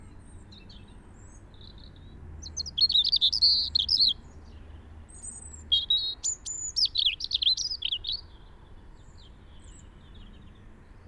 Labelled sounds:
European Robin (Erithacus rubecula)
- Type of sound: song
- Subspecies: melophilus
- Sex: male
- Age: adult
- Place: Ryedale District (near Helperthorpe), North Yorkshire, England, United Kingdom
- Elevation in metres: 80
- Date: 2020-01-28 06:34